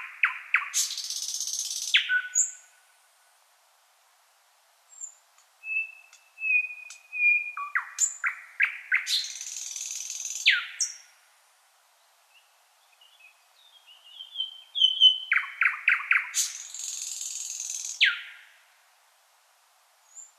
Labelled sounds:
Thrush Nightingale (Luscinia luscinia)
- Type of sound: song